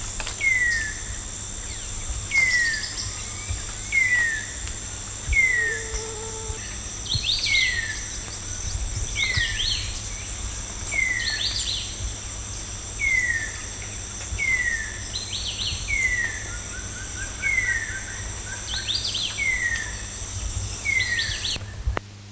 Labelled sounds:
Slaty-capped Shrike-Vireo (Vireolanius leucotis)
- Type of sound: call
- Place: Cocha Cashu Biological Station, Manu National Park, Peru
- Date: 2001-09-18 15:10